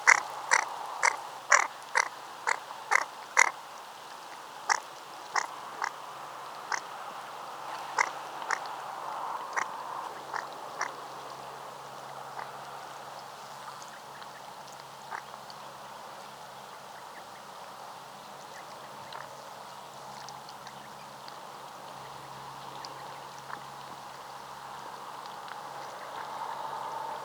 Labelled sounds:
Barrow's Goldeneye (Bucephala islandica)
- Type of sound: alarm call, call
- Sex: female
- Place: Skútustaðir, Northeastern Region, Iceland
- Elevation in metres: 280
- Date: 2018-07-31 06:00